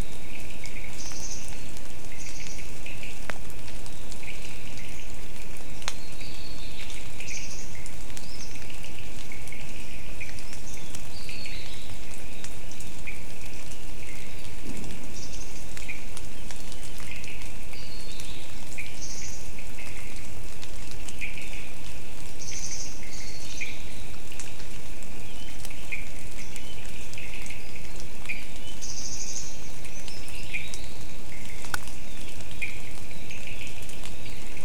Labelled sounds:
Black-and-orange Flycatcher (Ficedula nigrorufa)
- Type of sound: call